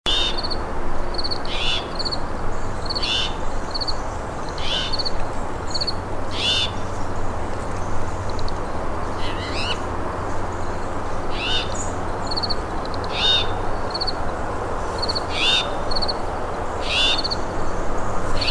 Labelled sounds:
Spotted Towhee (Pipilo maculatus)
- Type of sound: adult male Recorded on a Marantz PMD661 recorder using a Sennheiser ME66 microphone. playback-used:no